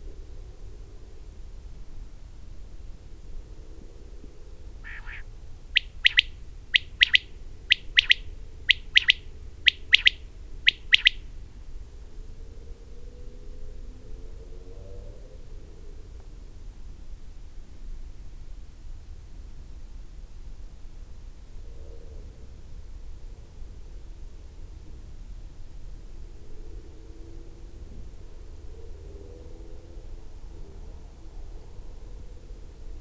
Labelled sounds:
Common Quail (Coturnix coturnix)
- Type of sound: song